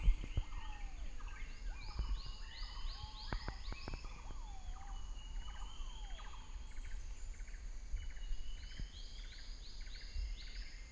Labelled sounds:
Thick-billed Green Pigeon (Treron curvirostra)
- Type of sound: song
- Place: Garbhanga Forest (near Guwahati), Kamrup Metropolitan, Assam, India
- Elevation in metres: 90
- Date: 2019-04-23 10:00